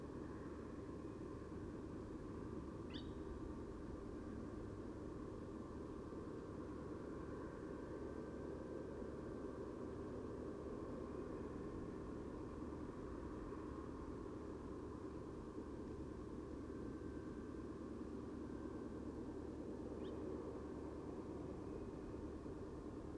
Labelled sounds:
Spotted Crake (Porzana porzana)
- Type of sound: nocturnal flight call
- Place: Leno, Provincia di Brescia, Lombardia, Italy
- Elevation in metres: 70
- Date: 2023-03-31 04:00